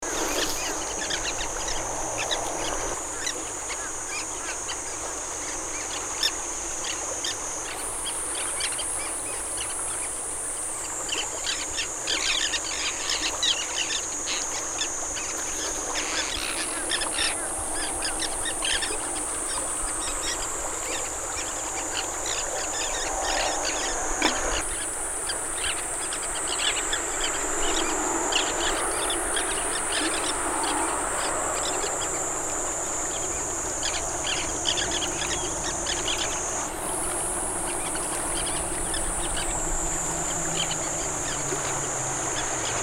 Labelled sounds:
Roseate Tern (Sterna dougallii)
- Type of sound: flight call
- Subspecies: bangsi
- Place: Nago, Okinawa Prefecture, Japan
- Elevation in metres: 0
- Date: 2013-06-14 15:33